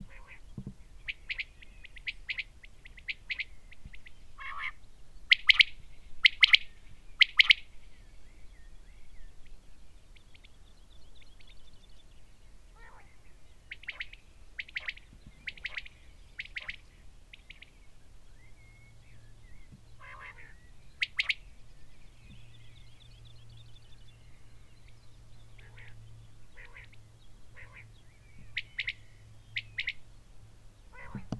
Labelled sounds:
Common Quail (Coturnix coturnix)
- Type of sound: song
- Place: Campos das Doze Ribeiras, Portugal
- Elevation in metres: 170
- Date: 2023-07-17 21:02